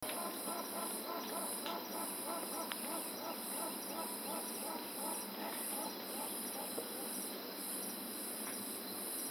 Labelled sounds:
Rufescent Tiger Heron (Tigrisoma lineatum)
- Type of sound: song
- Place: Riolândia, Riolândia, São Paulo, Brazil
- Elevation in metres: 460
- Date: 2021-03-25 07:00